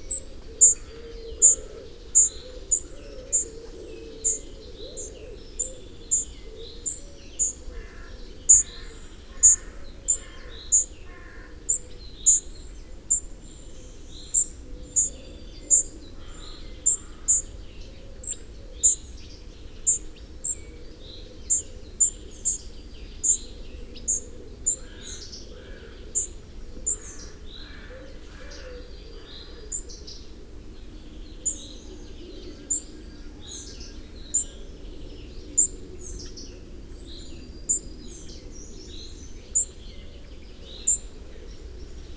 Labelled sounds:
Spotted Flycatcher (Muscicapa striata)
- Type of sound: call